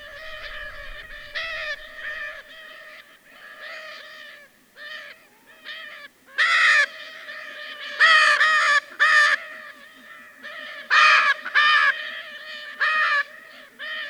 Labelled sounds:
Lear's Macaw (Anodorhynchus leari)
- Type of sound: call